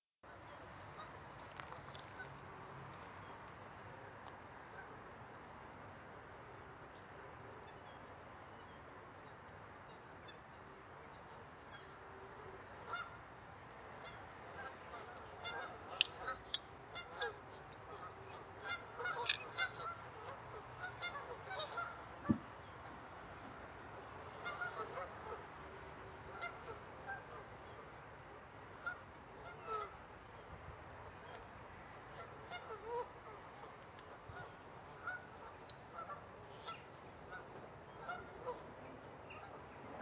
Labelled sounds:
Canada Goose (Branta canadensis)
- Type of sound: call
- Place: Ieper, Verdronken weide, West-Vlaanderen, Belgium
- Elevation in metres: 20
- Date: 2020-11-25 00:00